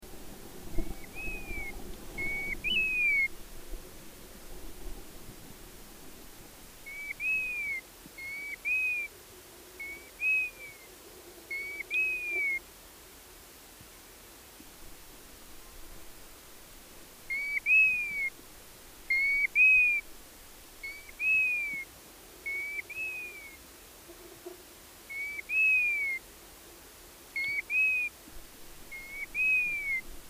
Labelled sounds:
European Golden Plover (Pluvialis apricaria)
- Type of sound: call, song
- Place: Sokas, Latvia
- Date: 2010-05-03 07:00